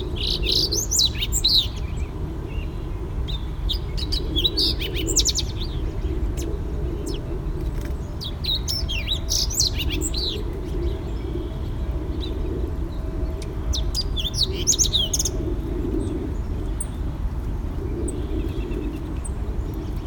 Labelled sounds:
Sooty Fox Sparrow (Passerella unalaschcensis)